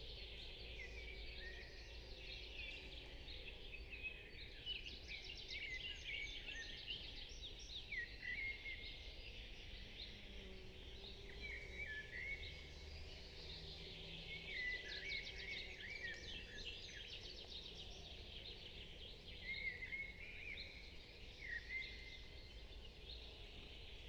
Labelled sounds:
Garden Warbler (Sylvia borin)
- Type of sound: song